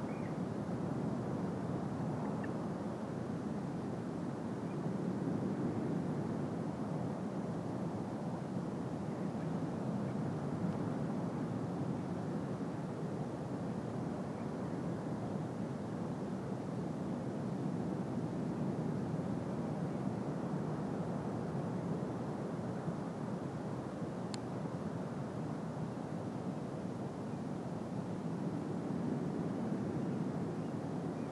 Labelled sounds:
Common Moorhen (Gallinula chloropus)
- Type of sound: nocturnal flight call